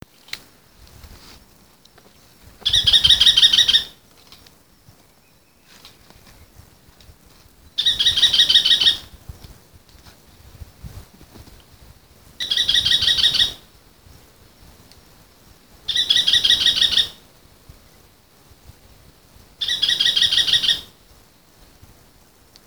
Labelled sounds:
White-eyed Foliage-gleaner (Automolus leucophthalmus)
- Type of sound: song
- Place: Candelaria, Misiones, Argentina
- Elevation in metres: 220
- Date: 2015-06-06 11:00
- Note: El individuo vocalizaba a unos 3 metros del suelo de manera espontánea, al borde del sendero de la selva en el Parque Provincial Teyú Cuaré. Bastante confiado perchaba en un gajo visible pese a la espesura de la vegetación